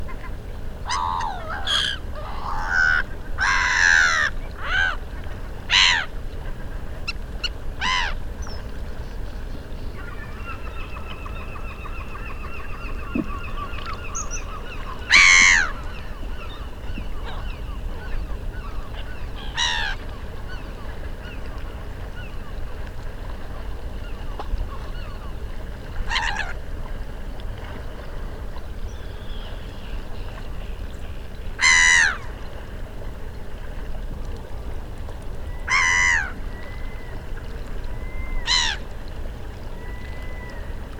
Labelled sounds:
Black-headed Gull (Chroicocephalus ridibundus)
- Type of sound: call
- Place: Le Lenigo (near Le Croisic), Loire-Atlantique, Pays de la Loire, France
- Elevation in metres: 0
- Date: 2016-07-30 07:00
- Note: Recorded with Tascam DR05 and amplified parabole Wildtronics, mono model - Normalized with Audacity - 44 - LE CROISIC, port - Sea side, swimming - 01/08/2016 6h48 AM